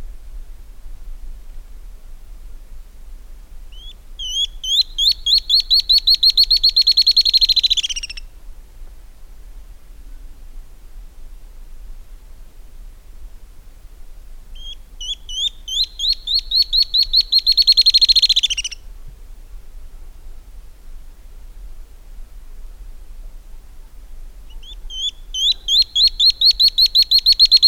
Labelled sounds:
Vilcabamba Thistletail (Asthenes vilcabambae)
- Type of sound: song